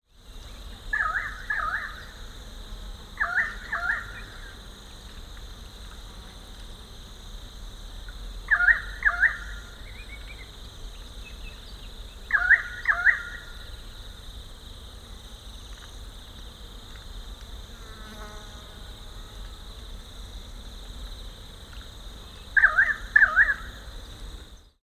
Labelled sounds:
Pied Currawong (Strepera graculina)
- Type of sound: song
- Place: Guyra, Armidale Regional Council, New South Wales, Australia
- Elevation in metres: 1300
- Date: 2022-02-18 17:00